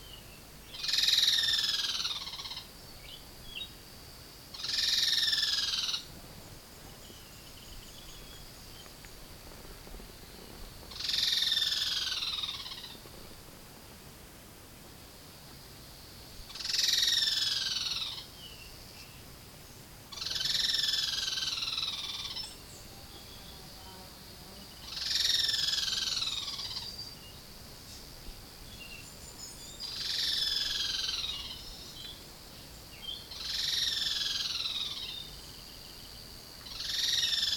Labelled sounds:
Striped Treehunter (Thripadectes holostictus)
- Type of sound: song